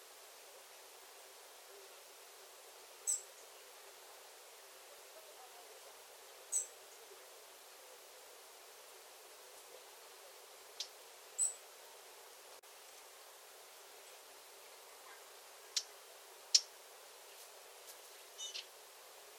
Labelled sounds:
Eurasian Blackcap (Sylvia atricapilla)
- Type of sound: call